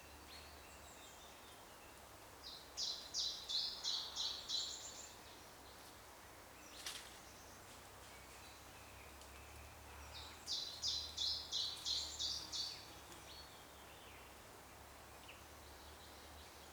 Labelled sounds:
Eurasian Wren (Troglodytes troglodytes)
- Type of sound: song